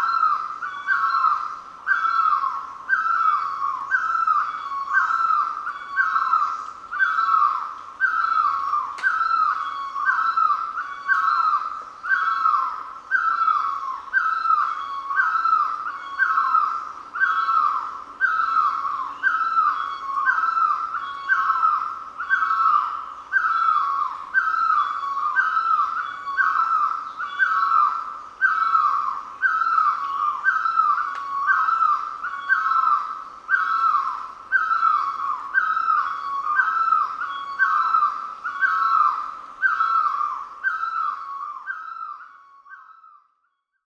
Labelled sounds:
Great Barbet (Psilopogon virens)
- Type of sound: song